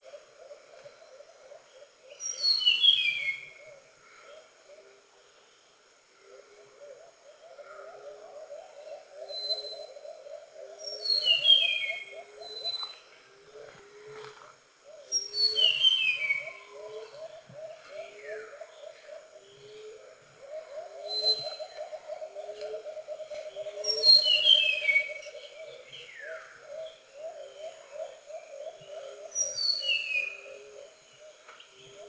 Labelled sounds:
Mangrove Blue Flycatcher (Cyornis rufigastra)
- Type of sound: song
- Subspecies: philippinensis
- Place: Siaton, Negros Oriental, Central Visayas, Philippines
- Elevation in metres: 340
- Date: 2014-05-25 07:00